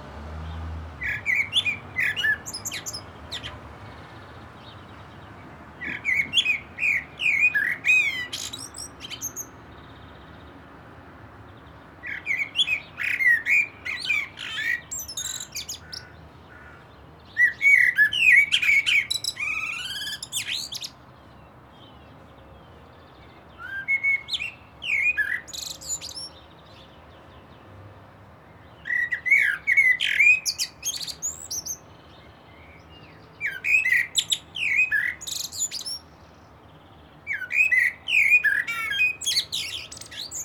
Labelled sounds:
Common Blackbird (Turdus merula)